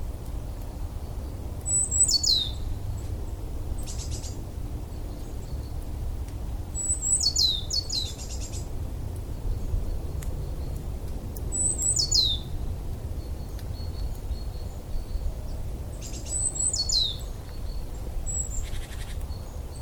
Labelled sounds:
Great Tit (Parus major)
- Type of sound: call